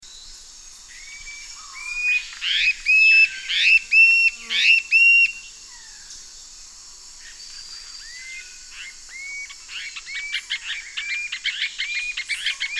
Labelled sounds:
Purplish Jacamar (Galbula chalcothorax)
- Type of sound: call, song
- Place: Yasuní Research Station, Parque Nacional Yasuní, Orellana, Ecuador
- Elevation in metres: 250
- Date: 2011-01-10 10:30